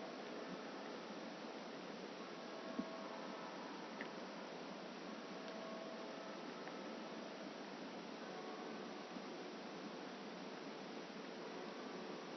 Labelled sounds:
Tawny Owl (Strix aluco)
- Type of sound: song